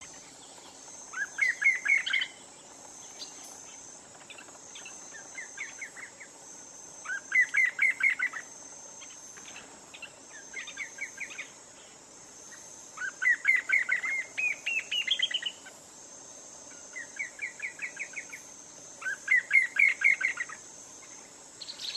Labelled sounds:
Black Antbird (Cercomacroides serva)
- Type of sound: call, song
- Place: Laguna el peregrino, Caqueta, Colombia
- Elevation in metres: 160
- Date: 2017-03-21 16:39